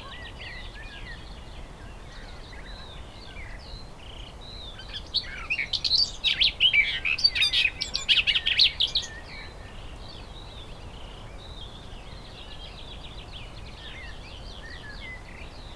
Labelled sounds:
Barred Warbler (Curruca nisoria)
- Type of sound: song